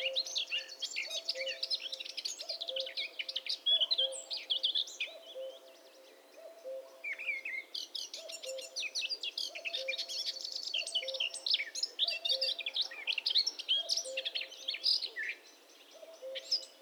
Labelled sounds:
Eurasian Blackcap (Sylvia atricapilla)
- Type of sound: song